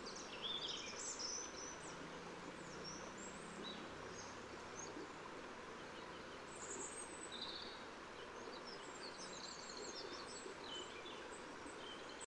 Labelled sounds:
Eurasian Wren (Troglodytes troglodytes)
- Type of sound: song